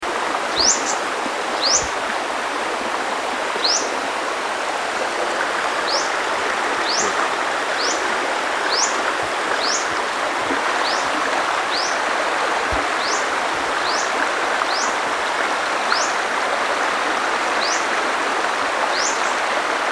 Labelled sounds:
Magnificent Sunbird (Aethopyga magnifica)
- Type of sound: song
- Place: Romblon Island, Romblon Province, Philippines
- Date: 2002-01-07
- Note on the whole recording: Bird calling